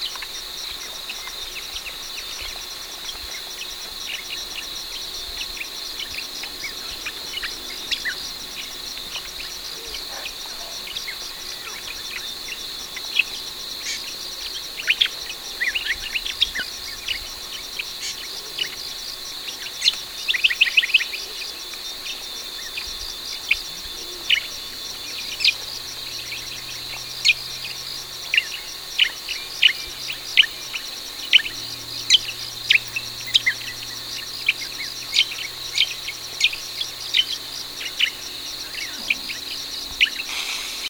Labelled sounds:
Indonesian Honeyeater (Lichmera limbata)